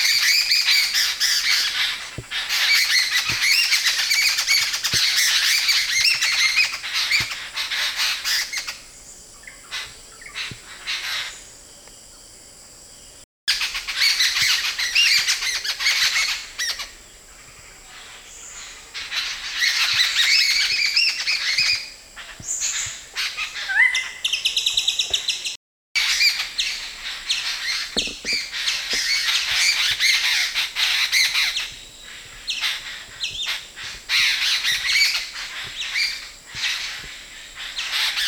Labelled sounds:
Jungle Babbler (Argya striata)
- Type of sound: call